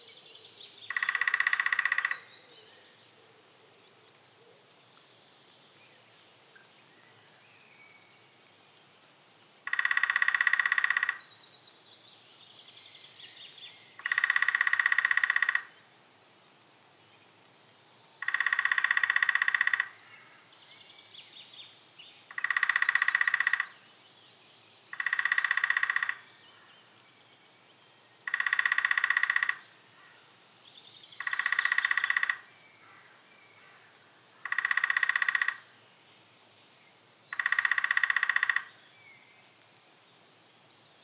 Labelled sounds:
Lesser Spotted Woodpecker (Dryobates minor)
- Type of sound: drumming